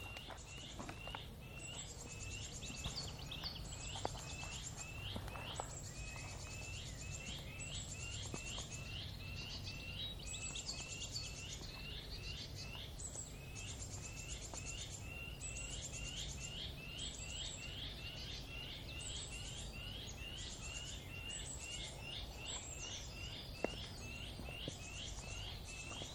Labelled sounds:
Common Whitethroat (Curruca communis)
- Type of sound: alarm call, call
- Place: Region Hannover (near Uetze), Niedersachsen, Germany
- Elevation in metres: 40
- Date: 2021-06-01 07:25
- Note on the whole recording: Tascam DR-05X – recording not modified. Habitat: Trees along meadows. Bird was seen, if I saw the mystery bird, which is not 100% sure, it was a small one ("lbb"- little brown/grey bird). Identified based on xc-community feedback as silvia communis. Best to compare with xc81917. Warn call means that perhaps some predator was near the position/ nest of the bird